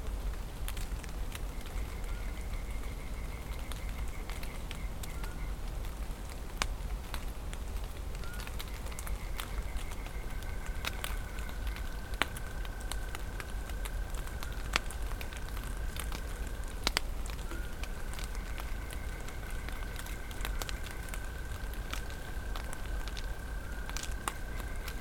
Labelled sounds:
Eurasian Scops Owl (Otus scops)
- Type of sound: song